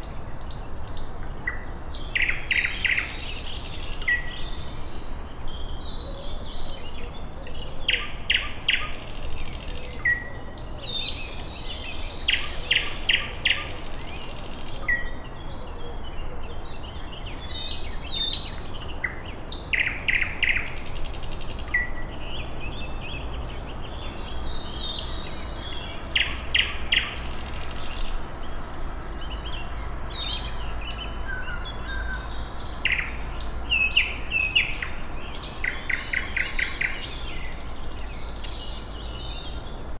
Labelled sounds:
Thrush Nightingale (Luscinia luscinia)
- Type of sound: song